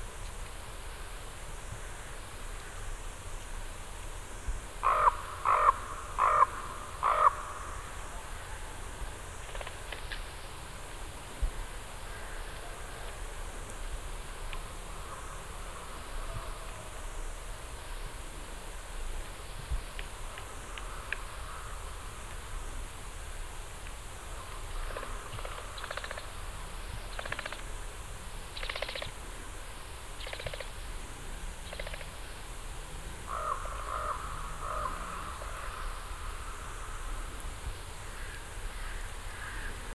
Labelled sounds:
Northern Raven (Corvus corax)
- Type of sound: call